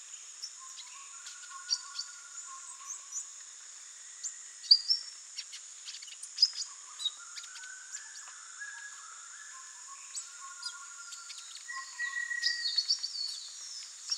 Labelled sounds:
Van Hasselt's Sunbird (Leptocoma brasiliana)
- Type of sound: song